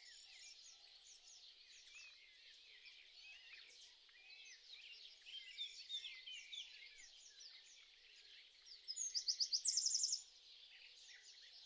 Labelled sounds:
Common Blackbird (Turdus merula)